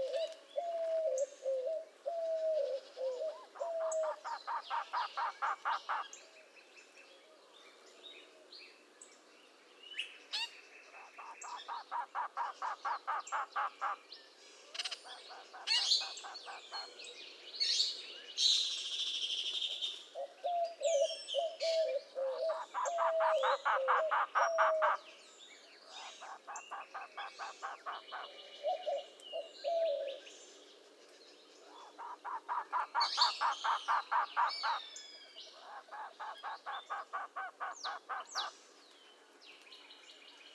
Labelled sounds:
Elegant Trogon (Trogon elegans)